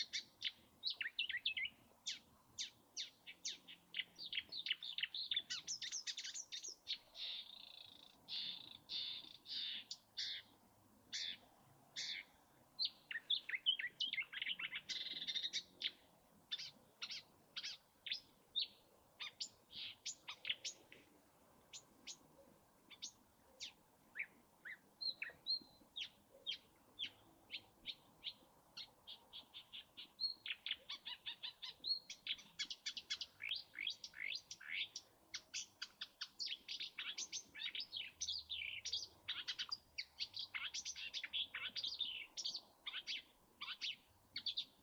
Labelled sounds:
Marsh Warbler (Acrocephalus palustris)
- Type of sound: song